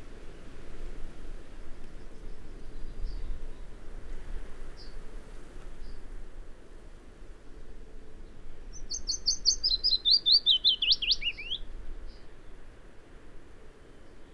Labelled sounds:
Willow Warbler (Phylloscopus trochilus)
- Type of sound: song